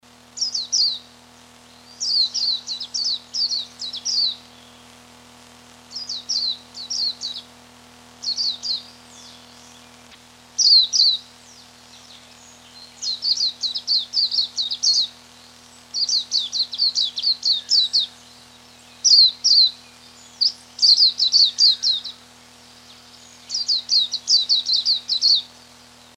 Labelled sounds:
Chestnut-flanked White-eye (Zosterops erythropleurus)
- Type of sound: call, song
- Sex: male
- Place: Bychikha, Khabarovsky District, Khabarovsk Krai, Russian Federation
- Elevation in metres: 50
- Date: 1994-05-22 17:00
- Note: Интервалы между "фразами" не сохранены